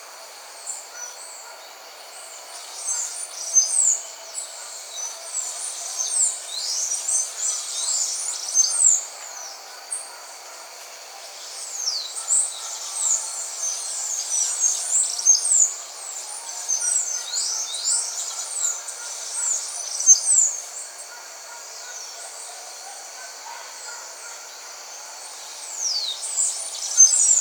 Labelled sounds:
Bananaquit (Coereba flaveola)
- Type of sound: song
- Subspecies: bananivora
- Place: Los Limones, Dominican Republic
- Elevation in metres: 280
- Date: 2014-09-30 06:30